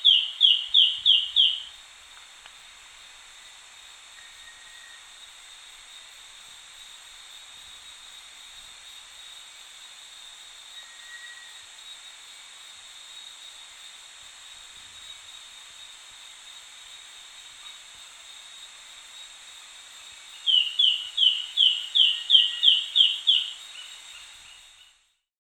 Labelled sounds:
Bare-crowned Antbird (Gymnocichla nudiceps)
- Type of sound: song